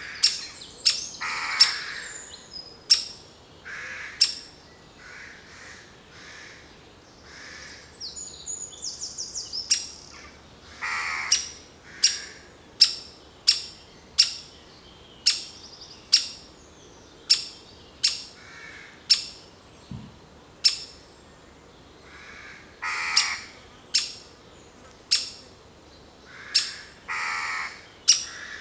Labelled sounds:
Great Spotted Woodpecker (Dendrocopos major)